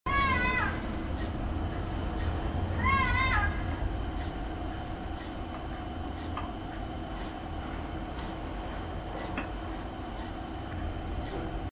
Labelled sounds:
Red-throated Caracara (Ibycter americanus)
- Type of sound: call
- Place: Colombia Villasvicencio (meta), Colombia
- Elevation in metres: 120
- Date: 2011-12-20 08:00